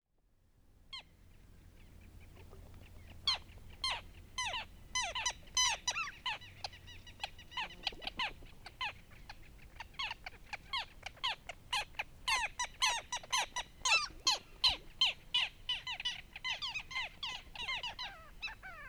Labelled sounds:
Little Gull (Hydrocoloeus minutus)
- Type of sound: call, flight call
- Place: Jättungsmyran, Skellefteå Municipality, Västerbotten County, Sweden
- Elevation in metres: 260
- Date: 2008-06-15 16:00